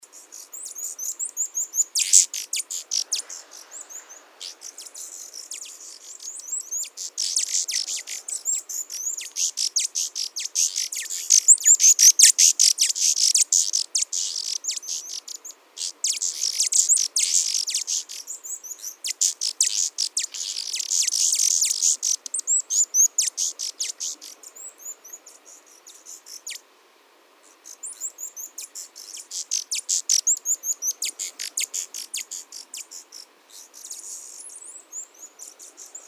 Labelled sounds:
Coppery Metaltail (Metallura theresiae)
- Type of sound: call
- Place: Bosque Unchog, Huanuco, Peru
- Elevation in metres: 3300
- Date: 2009-12-12 08:00
- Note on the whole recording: calls from a pair of birds fighting